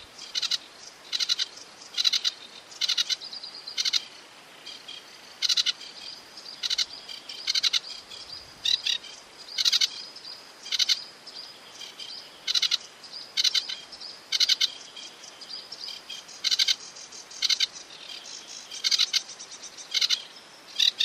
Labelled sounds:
Sedge Warbler (Acrocephalus schoenobaenus)
- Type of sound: call